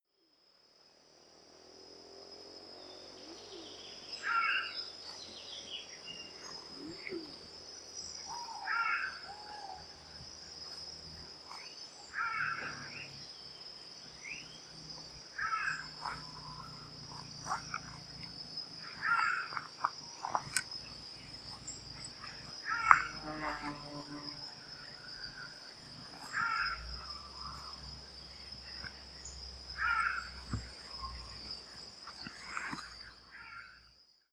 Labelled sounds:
Flores Crow (Corvus florensis)
- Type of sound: call
- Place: FLores: near Puarlolo Telecom Station, Indonesia
- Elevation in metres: 950
- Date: 2014-08-30 09:00